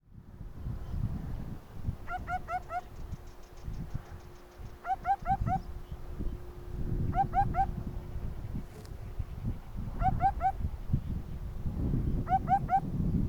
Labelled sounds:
Eurasian Hoopoe (Upupa epops)
- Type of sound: call
- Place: Marjal dels Moros (Sagunt), Valencia, Comunidad Valenciana, Spain
- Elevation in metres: 0
- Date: 2021-03-07 08:01